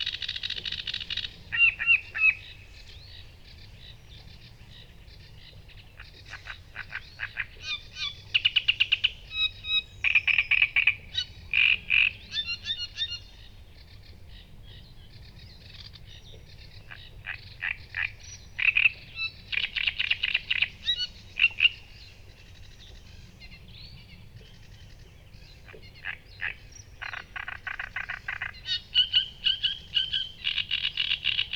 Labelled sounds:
Great Reed Warbler (Acrocephalus arundinaceus)
- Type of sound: song